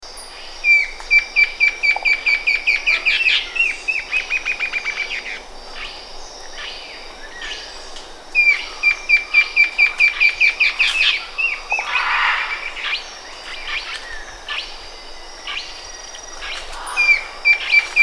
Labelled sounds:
Spix's Warbling Antbird (Hypocnemis striata)
- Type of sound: canto
- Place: FLONA de Carajás, Parauapebas-PA, Pará, Brazil
- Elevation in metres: 400
- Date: 2014-07-19 07:30